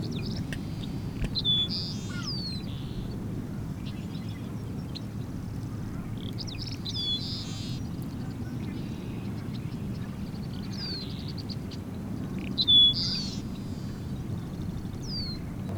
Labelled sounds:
Seaside Sparrow (Ammospiza maritima)
- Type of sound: call, song
- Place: Conaskonk Point (near Union Beach), Monmouth County, New Jersey, United States
- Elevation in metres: 1
- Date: 2014-05-24 08:00